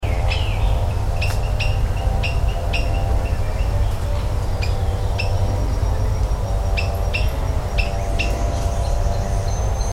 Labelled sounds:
Eared Pygmy Tyrant (Myiornis auricularis)
- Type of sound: call
- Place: Tapiratiba, São Paulo, Brazil
- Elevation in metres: 900
- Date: 2013-09-03 10:00